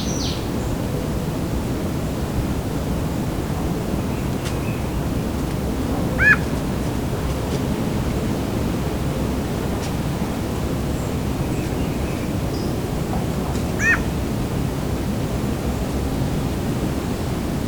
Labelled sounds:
White-necked Thrush (Turdus albicollis)
- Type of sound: call